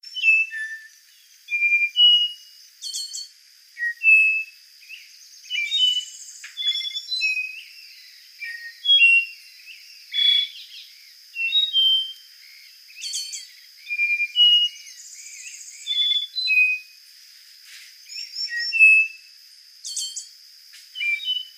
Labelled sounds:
Speckled Nightingale-Thrush (Catharus maculatus)
- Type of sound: song
- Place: Un Poco del Choco, Pichincha, Ecuador
- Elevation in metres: 1200
- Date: 2014-11-29 10:30